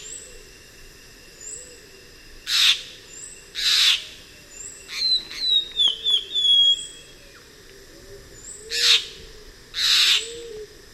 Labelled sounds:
Hair-crested Drongo (Dicrurus hottentottus)
- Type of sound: call